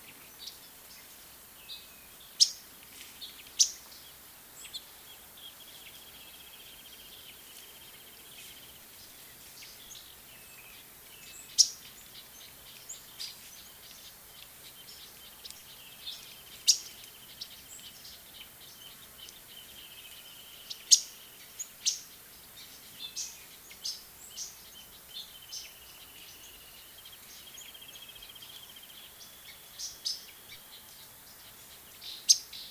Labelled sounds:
Audubon's Warbler (Setophaga auduboni)
- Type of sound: call